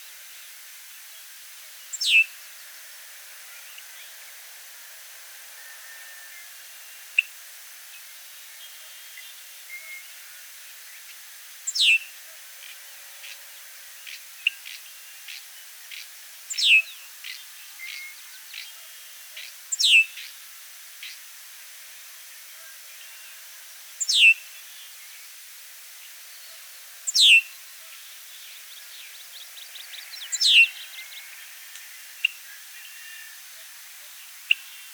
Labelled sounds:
Red-winged Blackbird (Agelaius phoeniceus)
- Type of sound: call